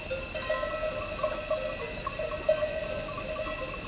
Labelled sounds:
Ortolan Bunting (Emberiza hortulana)
- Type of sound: nocturnal flight call
- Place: Sare, Pyrénées-Atlantiques, Nouvelle-Aquitaine, France
- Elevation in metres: 440
- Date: 2021-09-02 03:22
- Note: "Tew" call